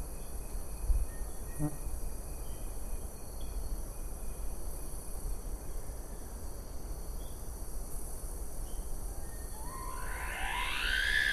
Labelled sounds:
Wattled Guan (Aburria aburri)
- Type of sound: song